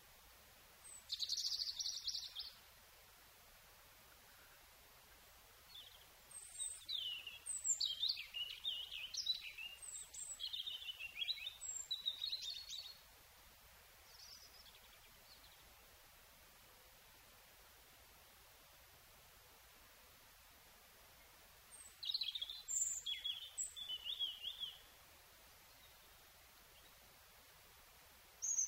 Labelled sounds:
European Robin (Erithacus rubecula)
- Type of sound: song